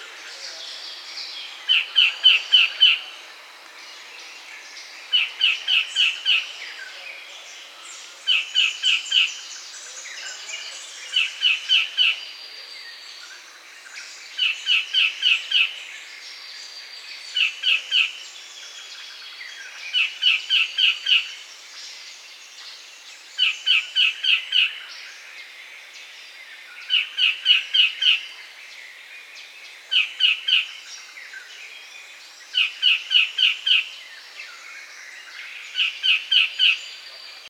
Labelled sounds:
Black-collared Apalis (Oreolais pulcher)
- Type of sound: call